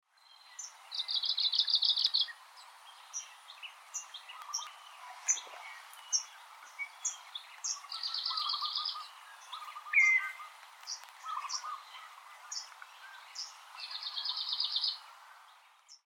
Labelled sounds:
Arctic Warbler (Phylloscopus borealis)
- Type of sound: song
- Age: adult
- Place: Jeram, Selangor, Malaysia
- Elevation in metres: 0
- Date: 2022-04-10 14:30